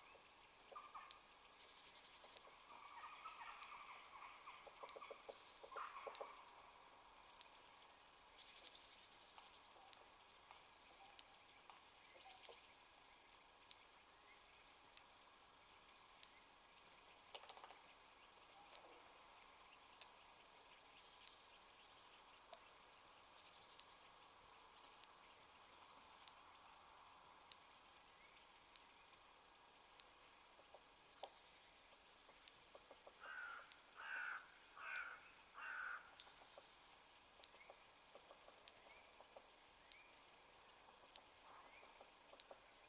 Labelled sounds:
Great Spotted Woodpecker (Dendrocopos major)